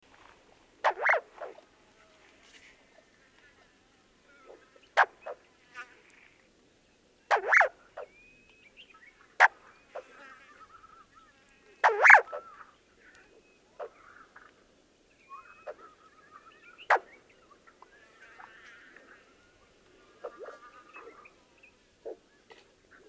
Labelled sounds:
Lichtenstein's Sandgrouse (Pterocles lichtensteinii)
- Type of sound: call
- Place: Bilen Lodge, Ethiopia
- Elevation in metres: 800
- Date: 2014-12-22 17:30